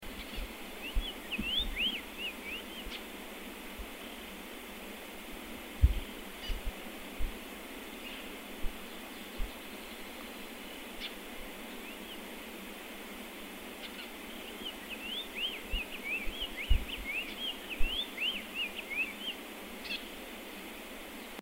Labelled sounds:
Cinnamon Tanager (Schistochlamys ruficapillus)
- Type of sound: call, song
- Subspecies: ruficapillus
- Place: Itararé, São Paulo, Brazil
- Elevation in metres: 750
- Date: 2011-09-04 07:00
- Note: FNJV 29912 - Casa da Floresta